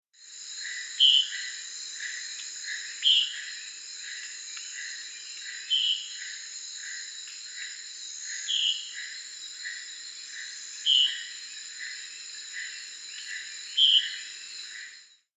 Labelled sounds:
White-breasted Wood Wren (Henicorhina leucosticta)
- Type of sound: call
- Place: Las Heliconias Lodge, Alajuela, Costa Rica
- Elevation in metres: 800
- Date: 2010-03-25 09:30